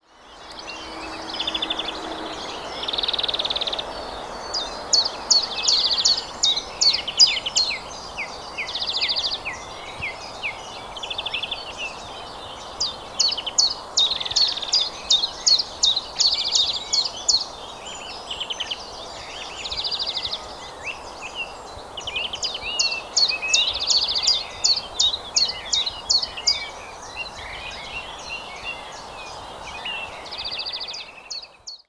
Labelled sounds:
European Greenfinch (Chloris chloris)
- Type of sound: call
- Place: Great Britain (near Saint Mellons), Cardiff, Wales, United Kingdom
- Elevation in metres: 10
- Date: 2021-05-01 09:33